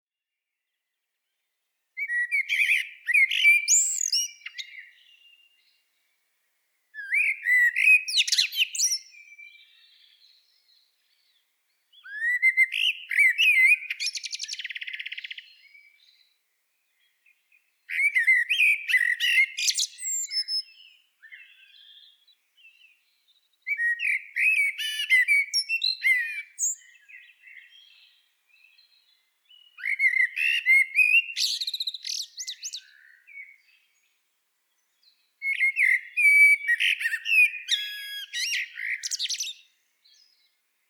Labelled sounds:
Common Blackbird (Turdus merula)
- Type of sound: dawn song
- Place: Essen-Werden, Ruhrgebiet, Nordrhein-Westfalen, Germany
- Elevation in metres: 100
- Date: 2018-04-07 05:58